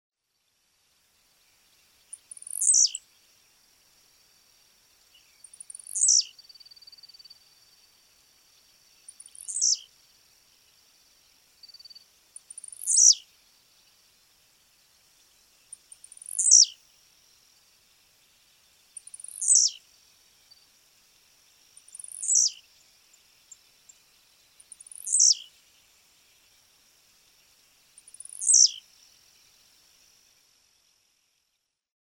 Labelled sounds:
Blue-black Grassquit (Volatinia jacarina)
- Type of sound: song
- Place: San Javier, Santa Fe, Argentina